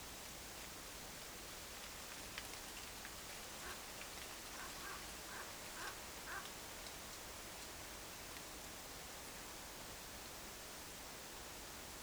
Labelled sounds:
Little Egret (Egretta garzetta)
- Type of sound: nocturnal flight call
- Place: Guerfand, Saône-et-Loire, Bourgogne-Franche-Comté, France
- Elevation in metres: 200
- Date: 2020-09-08 00:30